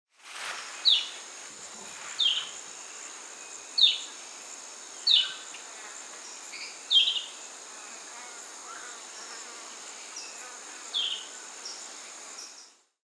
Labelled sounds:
Yellow-throated White-eye (Zosterops metcalfii)
- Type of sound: Call
- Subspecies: exiguus
- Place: Near Tohei, Kunua District, Autonomous Region of Bougainville, Papua New Guinea
- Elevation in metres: 250
- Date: 2019-10-19 06:15